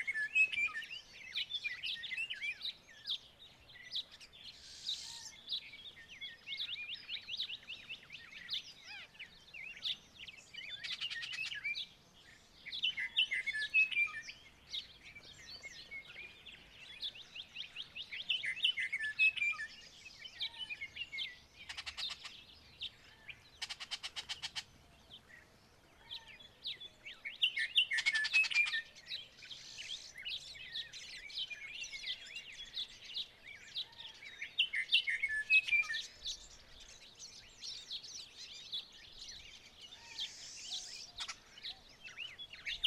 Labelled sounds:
Scott's Oriole (Icterus parisorum)